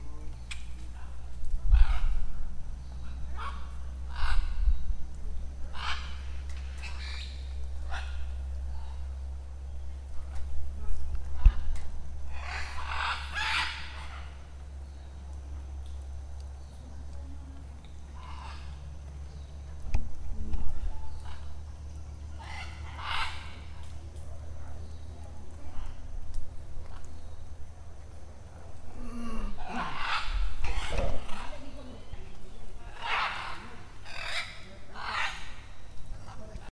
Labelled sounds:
Scarlet Macaw (Ara macao)
- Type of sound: call